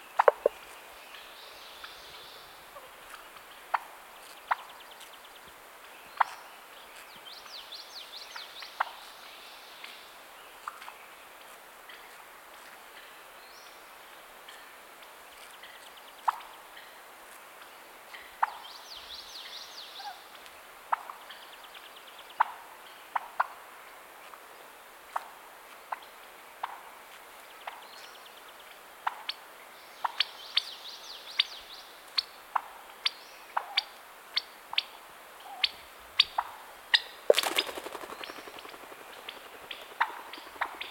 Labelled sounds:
Wild Turkey (Meleagris gallopavo)
- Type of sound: call